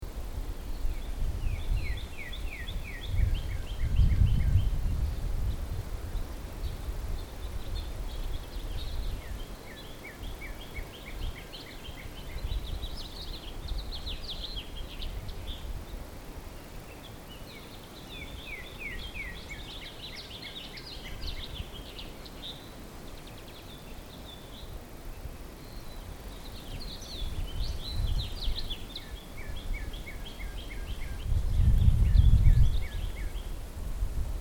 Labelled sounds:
Northern Cardinal (Cardinalis cardinalis)
- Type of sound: song
- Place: Volcano, Hawaii County, Hawaii, United States
- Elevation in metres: 1200
- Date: 2016-07-01 16:30
- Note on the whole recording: Recorded in the bird park reserve area, dense bush which seemed mainly non-indigenous in nature. Bird calling from more or less middle storey level. Frequency of call as recorded. Recorded with Zoom H2N, level normalizer only applied; converted to mp3